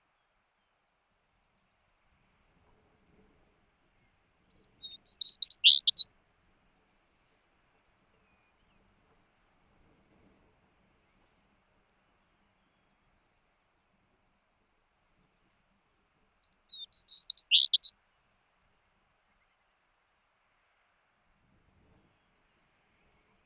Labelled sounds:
Smith's Longspur (Calcarius pictus)
- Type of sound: song